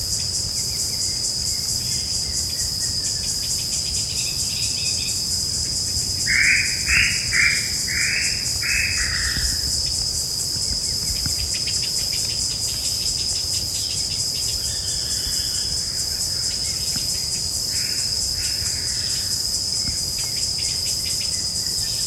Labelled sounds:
Tataupa Tinamou (Crypturellus tataupa)
- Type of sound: song